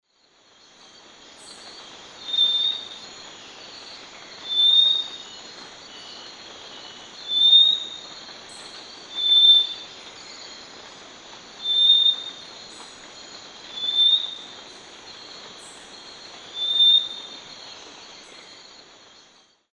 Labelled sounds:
Tawny-crowned Greenlet (Tunchiornis ochraceiceps)
- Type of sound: song
- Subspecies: bulunensis
- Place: Esmeraldas: Playa de Oro, foothill zone ca. 7 km E of village, Río Santiago, Ecuador
- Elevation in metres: 150